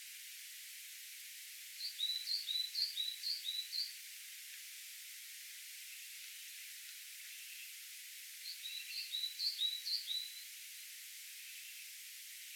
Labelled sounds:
Coal Tit (Periparus ater)
- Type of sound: song